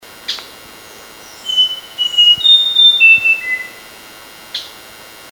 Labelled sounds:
Lesser Ground Robin (Amalocichla incerta)
- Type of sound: song
- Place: Tari Valley, Southern Highlands Province, Papua New Guinea
- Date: 2008-09-20